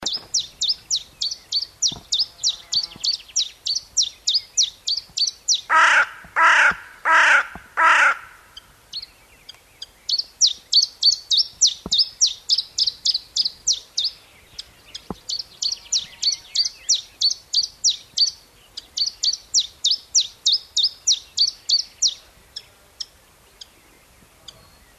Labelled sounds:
Common Chiffchaff (Phylloscopus collybita)
- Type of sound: song
- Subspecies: menzbieri
- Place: Parvar, Mahdishahr, Mazandaran Province, Iran
- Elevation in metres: 1900
- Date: 2019-05-02 09:00